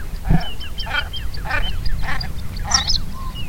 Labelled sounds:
Common Shelduck (Tadorna tadorna)
- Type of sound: call
- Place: Krčmaň, Olomouc, Olomoucký kraj, Czech Republic
- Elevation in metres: 200
- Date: 2019-05-18 17:00